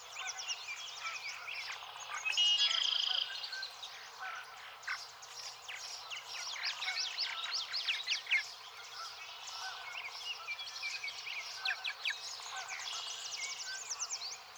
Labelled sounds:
Purple Martin (Progne subis)
- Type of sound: song